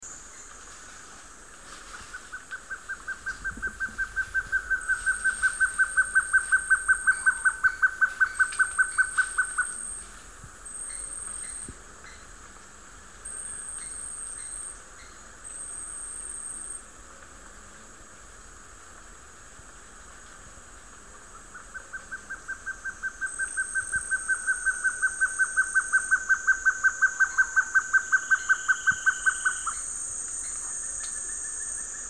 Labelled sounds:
Guianan Trogon (Trogon violaceus)
- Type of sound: song
- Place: Mucajaí, Roraima, Brazil
- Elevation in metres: 280
- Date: 2022-01-13 15:33